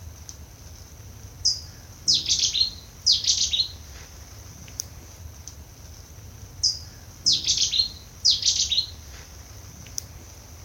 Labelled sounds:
Cetti's Warbler (Cettia cetti)
- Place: Uitkerkse Polders (near Blankenberge), West-Vlaanderen, Vlaams Gewest, Belgium
- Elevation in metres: 0
- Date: 2022-10-15 09:00